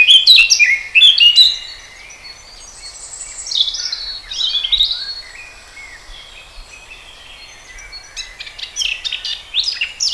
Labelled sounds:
Eurasian Blackcap (Sylvia atricapilla)
- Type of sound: song